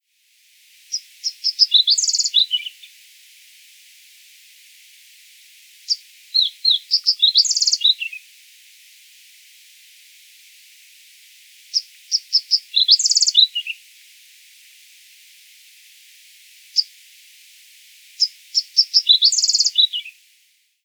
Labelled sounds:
White-bellied Sunbird (Cinnyris talatala)
- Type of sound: song
- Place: Klerksdorp (near Orkney), Southern DC, North West, South Africa
- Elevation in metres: 1300
- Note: Singing from inside large tree in a quarry. Noise reduced. Call shortened